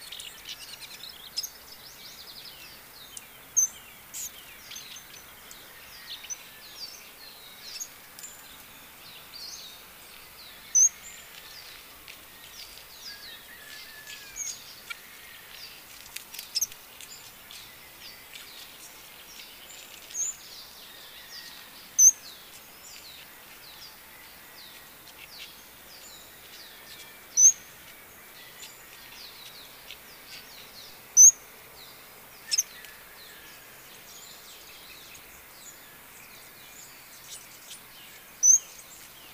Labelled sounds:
Pacific-slope Flycatcher (Empidonax difficilis)
- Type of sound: begging call, call, flight call
- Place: Bird and Butterfly Garden, Tijuana River Valley Regional Park, San Diego Co, California, United States
- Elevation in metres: 10
- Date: 2019-07-10 06:48